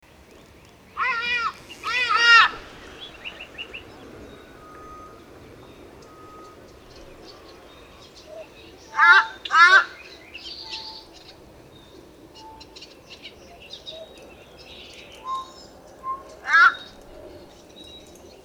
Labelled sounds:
Hadada Ibis (Bostrychia hagedash)
- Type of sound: call
- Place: Awash National Park, Ethiopia
- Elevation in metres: 1000
- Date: 2014-12-24 08:15
- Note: calls from a bird flushing out a large tree along a river